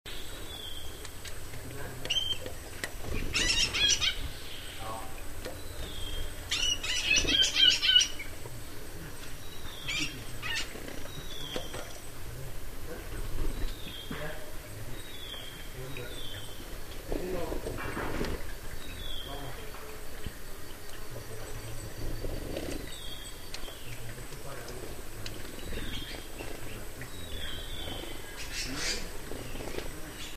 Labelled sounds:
Buff-vented Bulbul (Iole olivacea)
- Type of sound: calls, wingbeats
- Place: Lintang, Bunguran, Natuna archipelago, Indonesia
- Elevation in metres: 40
- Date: 2001-07-09